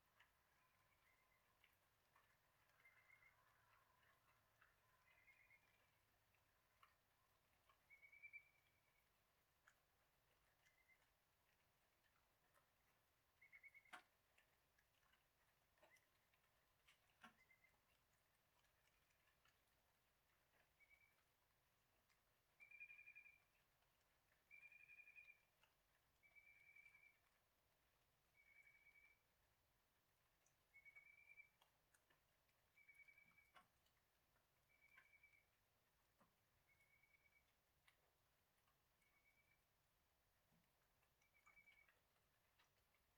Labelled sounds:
Eurasian Whimbrel (Numenius phaeopus)
- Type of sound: flight call
- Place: Minnertsga, Waadhoeke, Friesland, Netherlands
- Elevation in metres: 0
- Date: 2021-05-03 04:30